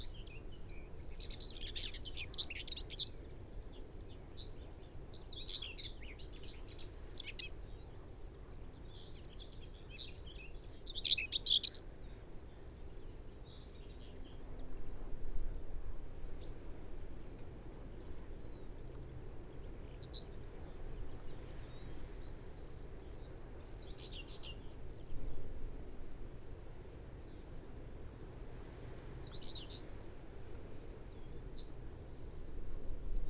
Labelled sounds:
Common Whitethroat (Curruca communis)
- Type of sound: song
- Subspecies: communis
- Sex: male
- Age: adult
- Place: Ryedale District (near Helperthorpe), North Yorkshire, England, United Kingdom
- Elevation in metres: 80
- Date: 2021-06-05 05:43
- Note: Whitethroat call ... song ... dpa 4060s in parabolic to MixPre3 ... not edited ... background noise